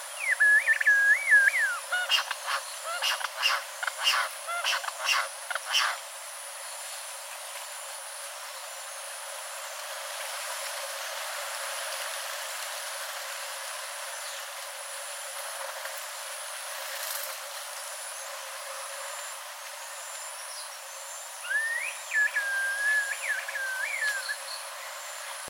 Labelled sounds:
Grey-fronted Green Pigeon (Treron affinis)